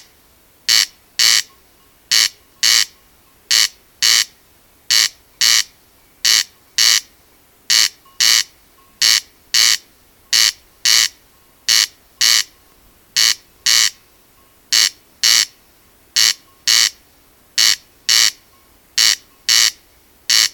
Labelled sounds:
Corn Crake (Crex crex)
- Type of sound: song